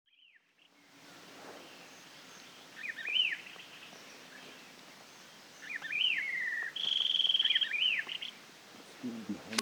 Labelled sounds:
Striped Laughingthrush (Trochalopteron virgatum)
- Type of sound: song
- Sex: female, male
- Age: adult
- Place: Khonoma, Kohima, Nagaland, India
- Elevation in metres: 1700
- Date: 2021-02-16 07:41